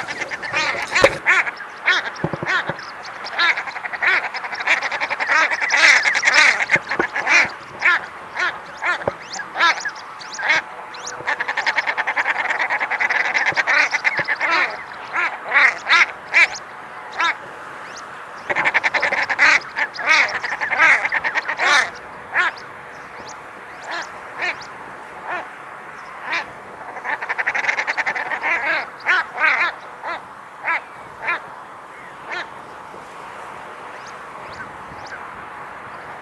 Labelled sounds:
Common Shelduck (Tadorna tadorna)